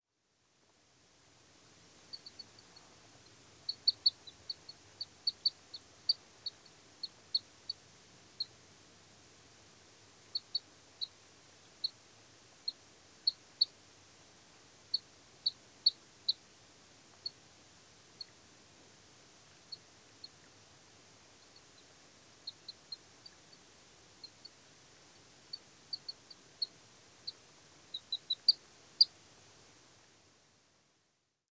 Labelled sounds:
Kentish Plover (Charadrius alexandrinus)
- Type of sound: nocturnal flight call
- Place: Jiuduansha Wetland National Nature Reserve, Shanghai, China
- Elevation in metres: 0
- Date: 2023-09-07 21:29